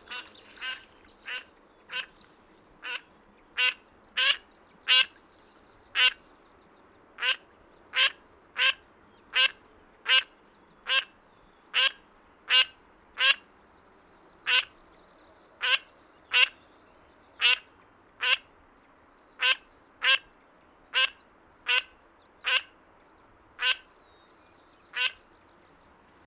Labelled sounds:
Green-winged Teal (Anas carolinensis)
- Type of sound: call